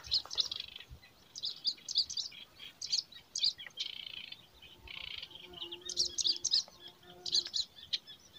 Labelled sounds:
Sedge Warbler (Acrocephalus schoenobaenus)
- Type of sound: alarm call
- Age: adult
- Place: Segeberg (near Pronstorf), Schleswig-Holstein, Germany
- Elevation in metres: 30
- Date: 2023-06-03 09:30
- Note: in the reeds